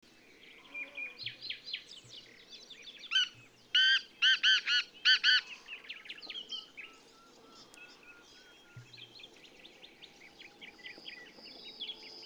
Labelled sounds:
Black Francolin (Francolinus francolinus)
- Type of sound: song
- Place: Kakheti, Georgia
- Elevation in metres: 380
- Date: 2009-06-01 11:00